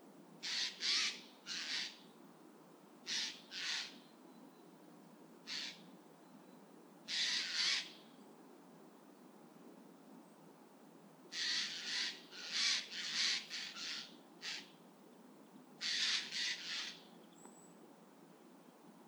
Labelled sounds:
Eurasian Jay (Garrulus glandarius)
- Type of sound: alarm call